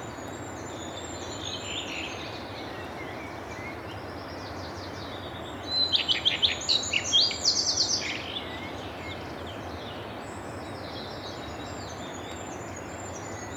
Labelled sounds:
Common Redstart (Phoenicurus phoenicurus)
- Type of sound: song